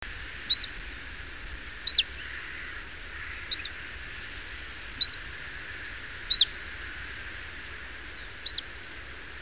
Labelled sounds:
Common Chiffchaff (Phylloscopus collybita)
- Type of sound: call
- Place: University of Helsinki, Helsinki, Uusimaa, Finland
- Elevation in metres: 0
- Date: 2000-10-07 09:00